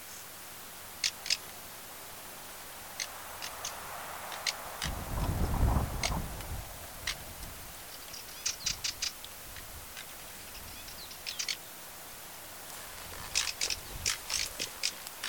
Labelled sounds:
Canary Islands Stonechat (Saxicola dacotiae)
- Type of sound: alarm call